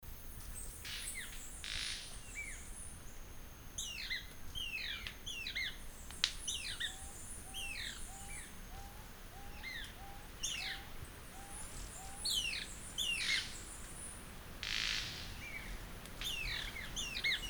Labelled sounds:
Golden-collared Manakin (Manacus vitellinus)
- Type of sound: song
- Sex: male
- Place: Torti, San Francisco Nature Reserve, Panama
- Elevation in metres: 320
- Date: 2017-02-08 14:39
- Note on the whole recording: I was inside this Golden-collared Manakin lek with 4 to 6 adult males in view at any one time. Songs and wing snaps are throughout. Wing whirrs can be heard at 0:18